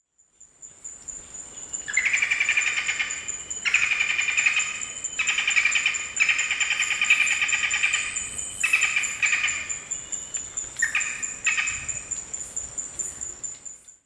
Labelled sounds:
White-bellied Woodpecker (Dryocopus javensis)
- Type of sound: call
- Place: Kaeng Krachan National Park, Ban Krang, KM 15-18, Phetchaburi, Thailand
- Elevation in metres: 320
- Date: 2017-12-13 08:00